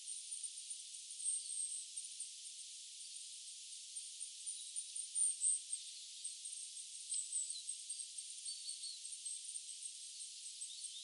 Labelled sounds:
Goldcrest (Regulus regulus)
- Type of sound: call